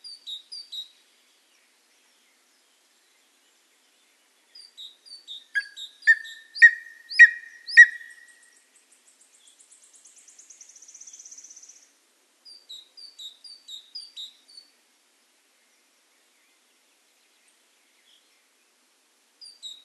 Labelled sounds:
Greater Spotted Eagle (Clanga clanga)
- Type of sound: call